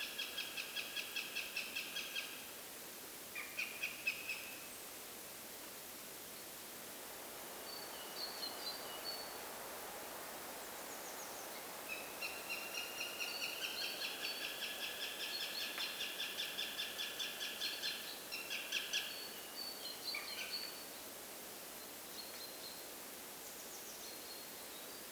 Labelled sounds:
Northern Goshawk (Accipiter gentilis)
- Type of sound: song